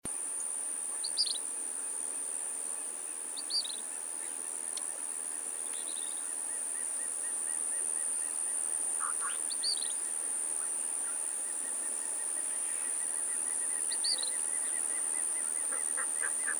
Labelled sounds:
Grey Kingbird (Tyrannus dominicensis)
- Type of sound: call, song
- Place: Hato Pinero, West End, Cojedes, Venezuela
- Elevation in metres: 70
- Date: 2008-01-27 17:20
- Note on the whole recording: Natural calls from single, distant bird in pasture. Dusk